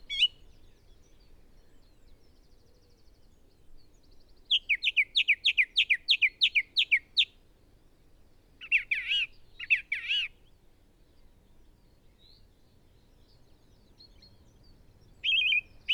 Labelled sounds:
Song Thrush (Turdus philomelos)
- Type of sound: song